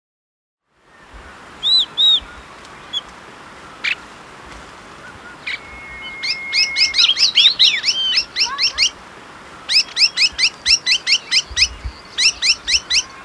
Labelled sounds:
Brown Parrotbill (Cholornis unicolor)
- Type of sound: call
- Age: adult
- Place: Damji, Jigme Dorji National Park, Bhutan
- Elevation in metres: 2200
- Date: 1994-05-23 07:00